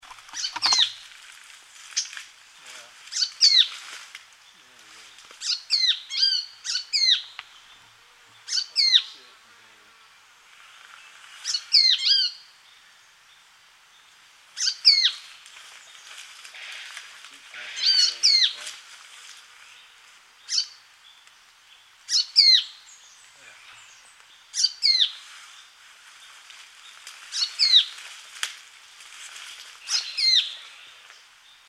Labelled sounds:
Blue-capped Ifrit (Ifrita kowaldi)
- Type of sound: call
- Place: Pigites trail near Kumul Lodge, Enga province, Papua New Guinea
- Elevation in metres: 2800
- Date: 2007-07-04 10:30
- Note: Two or three birds present, most of these calls coming from just one individual